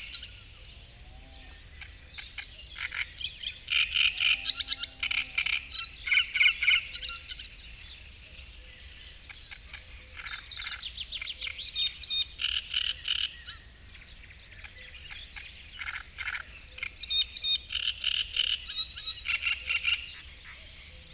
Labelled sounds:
Marsh Frog (Pelophylax ridibundus)
- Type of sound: advertisement call